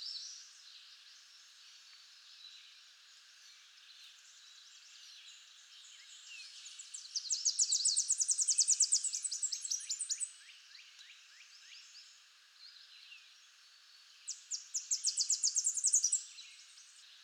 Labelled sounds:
Tennessee Warbler (Leiothlypis peregrina)